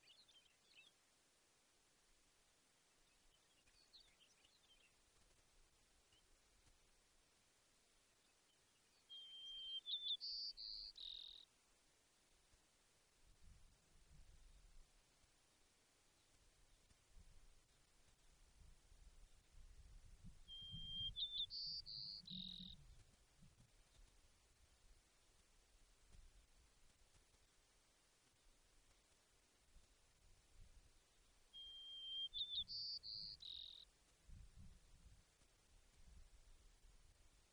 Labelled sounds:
White-crowned Sparrow (Zonotrichia leucophrys)
- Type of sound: song